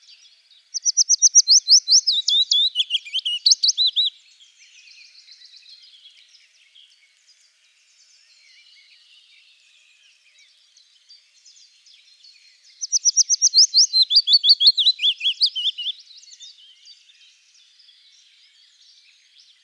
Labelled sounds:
Willow Warbler (Phylloscopus trochilus)
- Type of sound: song
- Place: Offenbach (near Langen (Hessen)), Darmstadt, Hessen, Germany
- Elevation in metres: 100
- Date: 2023-05-07 11:00